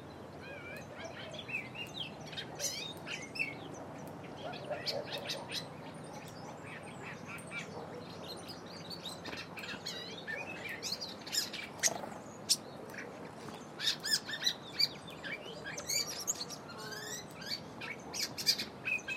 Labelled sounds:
Icterine Warbler (Hippolais icterina)
- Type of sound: song